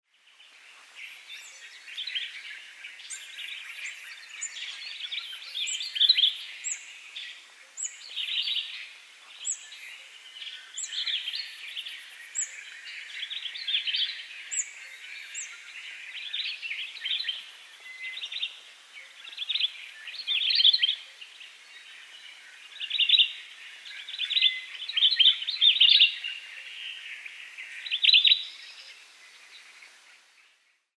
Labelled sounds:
Red-faced Woodland Warbler (Phylloscopus laetus)
- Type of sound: song
- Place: Mubwindi trail, Ruhija, Bwindi Impenetrable Forest, Uganda
- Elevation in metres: 2200
- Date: 2015-02-27 07:18